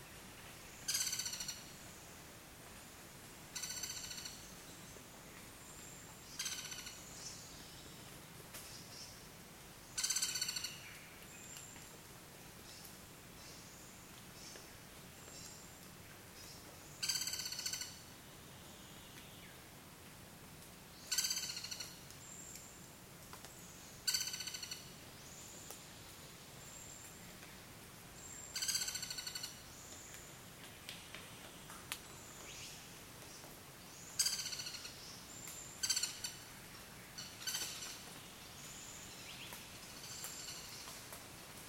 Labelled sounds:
Red-headed Flameback (Chrysocolaptes erythrocephalus)
- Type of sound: call
- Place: Puerto Princesa Subterranean River NP, Palawan, Philippines
- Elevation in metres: 50
- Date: 2016-04-02 09:43